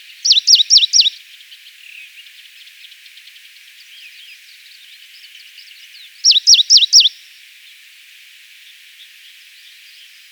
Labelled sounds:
Dusky Warbler (Phylloscopus fuscatus)
- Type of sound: song
- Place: Baikal Ringing Station, Tankhoy, Irkutsk, Russian Federation
- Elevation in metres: 440
- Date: 2018-06-07 06:24